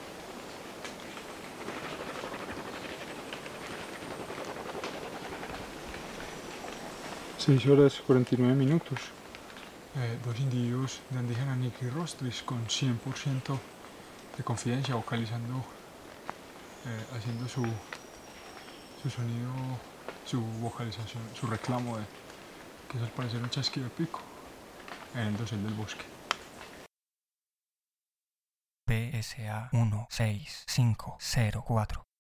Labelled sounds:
Black-billed Mountain Toucan (Andigena nigrirostris)
- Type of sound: mechanical